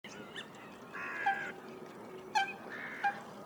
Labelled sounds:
Eurasian Coot (Fulica atra)
- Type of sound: aberrant, call
- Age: adult
- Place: WWT London Wetland Centre (near London), Greater London, England, United Kingdom
- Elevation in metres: 0
- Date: 2022-01-11 14:30